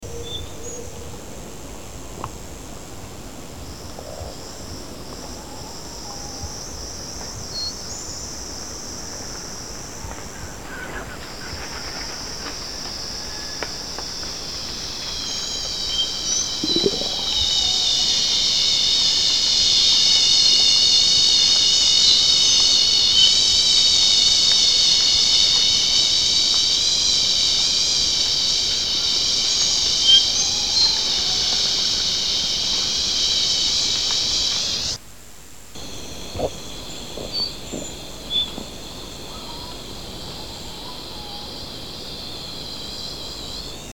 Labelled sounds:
Sulu Jungle Flycatcher (Cyornis ocularis)
- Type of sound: song
- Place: Tarawakan, Tawi-Tawi, Autonomous Region in Muslim Mindanao, Philippines
- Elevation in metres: 20